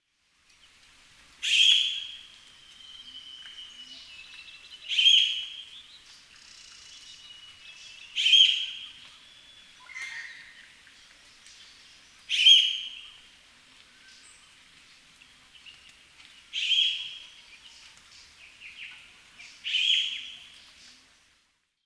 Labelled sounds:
Large Cuckooshrike (Coracina macei)
- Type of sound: call
- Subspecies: siamensis
- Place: Doi Pha Hom Pok National Park, Fang, Chiang Mai, Thailand
- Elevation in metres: 1700
- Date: 2016-03-03 17:00